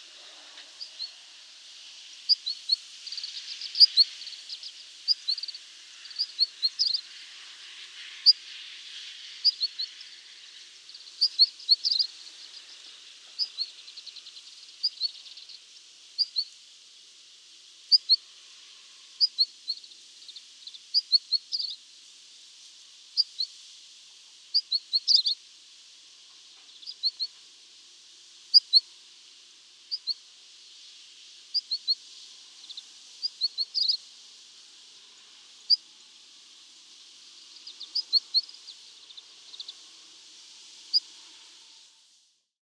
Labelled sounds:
Long-tailed Rosefinch (Carpodacus sibiricus)